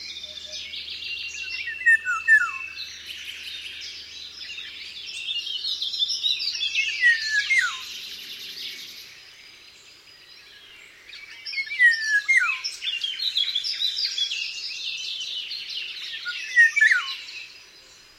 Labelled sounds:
Eurasian Golden Oriole (Oriolus oriolus)
- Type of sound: song